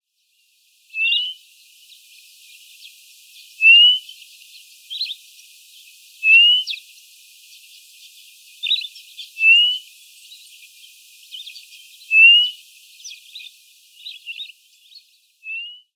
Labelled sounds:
Cape Longclaw (Macronyx capensis)
- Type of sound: call
- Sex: male
- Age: adult
- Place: JB Marks Local Municipality, Southern DC, North West, South Africa
- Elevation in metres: 1300
- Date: 2020-10-09 05:30
- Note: Calling from grassy area alongside tarred road